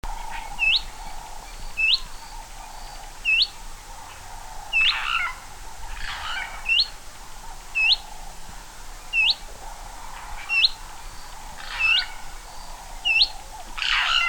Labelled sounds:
Willow Warbler (Phylloscopus trochilus)
- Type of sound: call
- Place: Monte Christo, Joe's place, Namibia
- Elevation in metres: 1400
- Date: 2013-11-02 06:42
- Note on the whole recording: Single bird high in a tree, calling for some extended period between feeding sessions